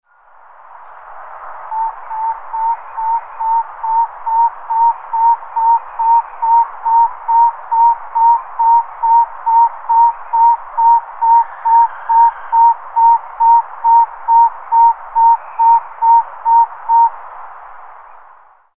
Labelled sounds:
Spotted Bamboowren (Psilorhamphus guttatus)
- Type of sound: song
- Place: RP Salto Encantado, Misiones, Argentina
- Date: 2006-07-25